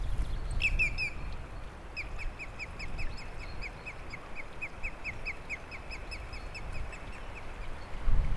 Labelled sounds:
Common Greenshank (Tringa nebularia)
- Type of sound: call
- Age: adult
- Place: Kinloch, Isle of Rum, Scotland, United Kingdom
- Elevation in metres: 10
- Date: 2021-04-04 10:15